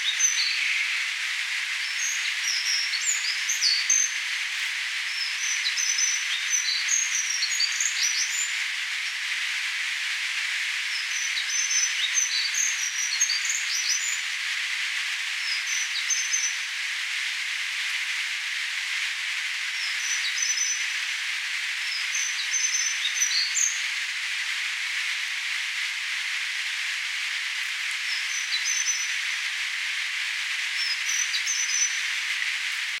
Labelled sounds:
Plumbeous Water Redstart (Phoenicurus fuliginosus)
- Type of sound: song